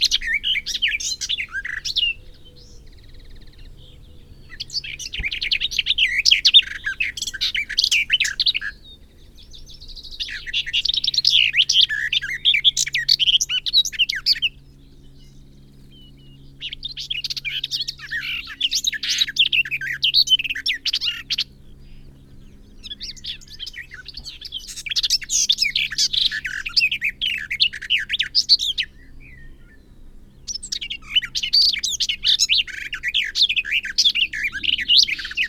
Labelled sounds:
Garden Warbler (Sylvia borin)
- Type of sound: song